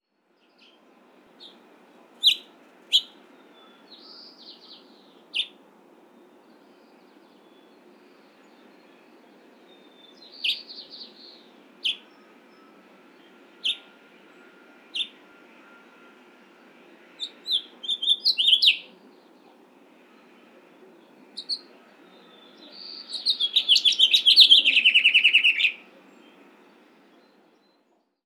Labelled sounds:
House Finch (Haemorhous mexicanus)
- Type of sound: call, song
- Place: Coastal Access Doris Street (near Baywood-Los Osos), San Luis Obispo County, California, United States
- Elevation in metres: 0
- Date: 2024-04-24 09:56